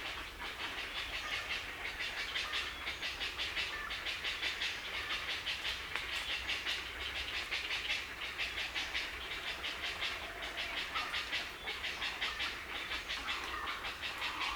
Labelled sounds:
Grey Heron (Ardea cinerea)